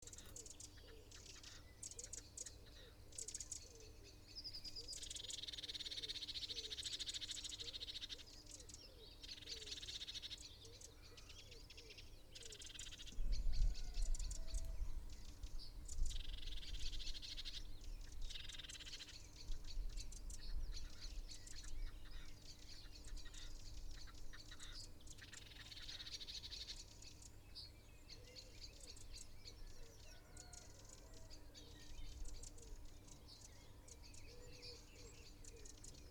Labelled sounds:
Eurasian Blue Tit (Cyanistes caeruleus)
- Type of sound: call
- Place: Ryedale District, (near Helperthorpe), North Yorkshire, England, United Kingdom
- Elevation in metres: 80
- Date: 2020-03-22 06:05